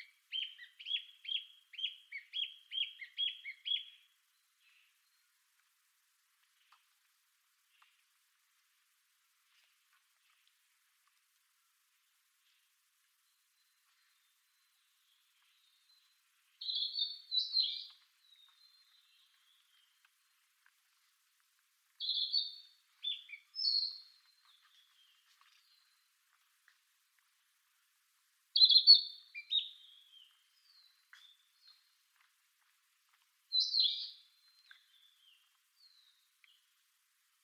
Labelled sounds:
Narcissus Flycatcher (Ficedula narcissina)
- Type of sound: song